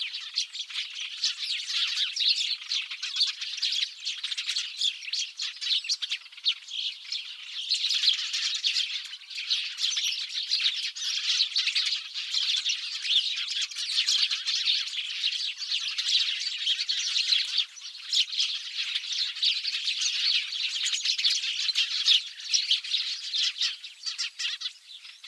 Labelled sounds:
Eurasian Tree Sparrow (Passer montanus)
- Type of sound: song